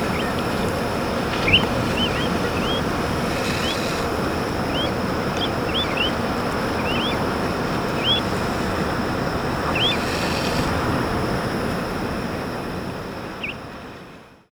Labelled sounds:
Pacific Golden Plover (Pluvialis fulva)
- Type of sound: call